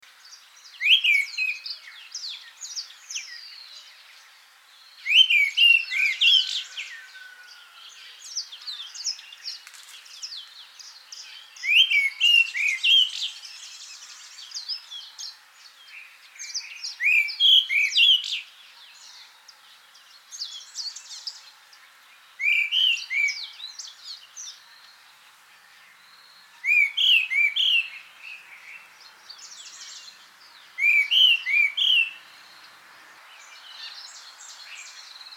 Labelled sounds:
Olive Thrush (Turdus olivaceus)
- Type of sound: song
- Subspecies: transvaalensis
- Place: Kruger's Camping, Thaba Chweu Local Municipality, Ehlanzeni, Mpumalanga, South Africa
- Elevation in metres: 1300
- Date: 2019-10-31 05:58